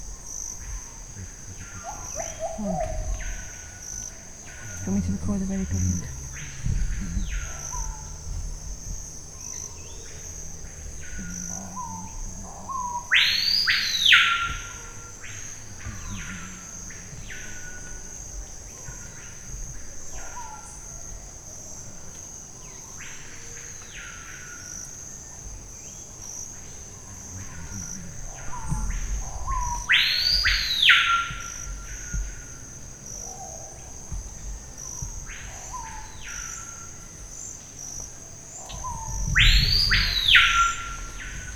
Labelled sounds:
Ruddy Pigeon (Patagioenas subvinacea)
- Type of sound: song
- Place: Anavilhanas Archipelago, Brazil
- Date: 2009-04-04
- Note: track T1901